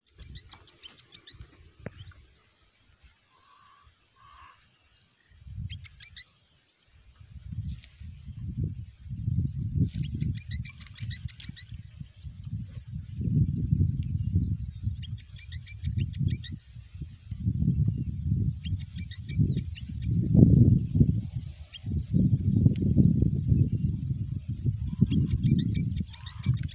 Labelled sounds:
Quailfinch (Ortygospiza atricollis)
- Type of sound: call
- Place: Murungaru area, North Kinangop grasslands, Kenya
- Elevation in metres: 2400
- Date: 2021-08-13 12:06